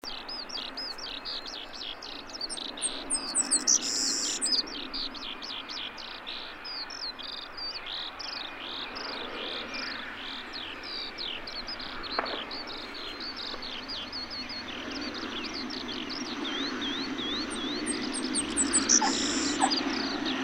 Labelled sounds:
Savannah Sparrow (Passerculus sandwichensis)
- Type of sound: song
- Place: Victoria Airport, North Saanich, Vancouver Island, BC, Canada
- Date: 2013-04-21 08:06